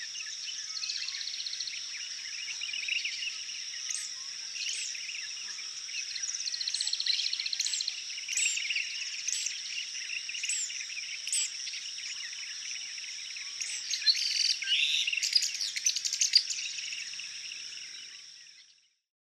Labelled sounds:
Thick-billed Weaver (Amblyospiza albifrons)
- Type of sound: song
- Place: Kilimanjaro Golf and Wildlife Estate, Usa River, Arusha, Tanzania
- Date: 2019-10-28 11:00
- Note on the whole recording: Call and song